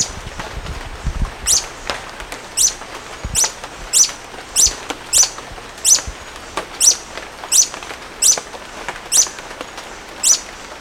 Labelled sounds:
Long-billed Hermit (Phaethornis longirostris)